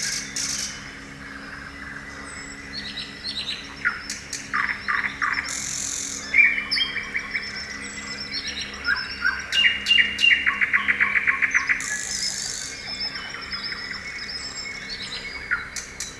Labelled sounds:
Thrush Nightingale (Luscinia luscinia)
- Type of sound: song